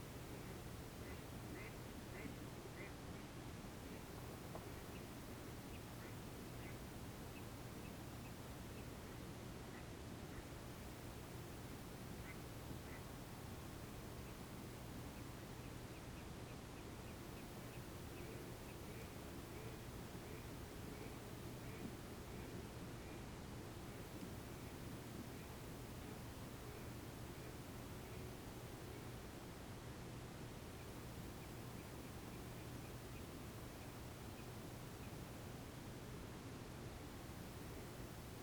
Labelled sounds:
Water Rail (Rallus aquaticus)
- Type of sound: flight call